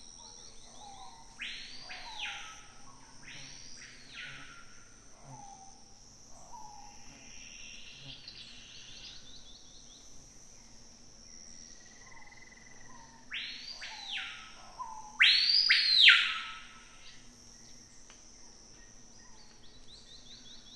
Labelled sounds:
Screaming Piha (Lipaugus vociferans)
- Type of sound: song